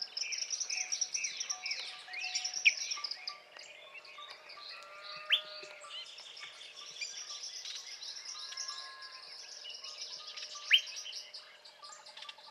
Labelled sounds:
Curve-billed Thrasher (Toxostoma curvirostre)
- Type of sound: call